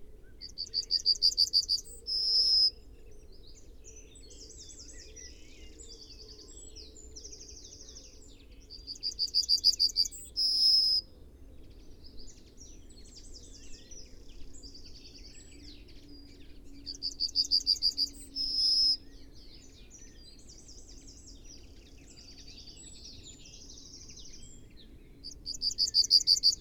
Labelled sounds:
Yellowhammer (Emberiza citrinella)
- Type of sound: song